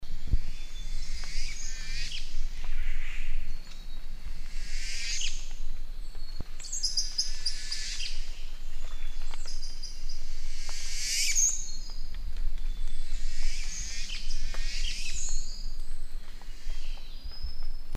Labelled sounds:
Cerulean Cuckooshrike (Coracina temminckii)
- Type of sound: call
- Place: Sulawesi, Lore Lindu, Danau Tambing, Indonesia
- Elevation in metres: 1700
- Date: 2011-08-09 10:00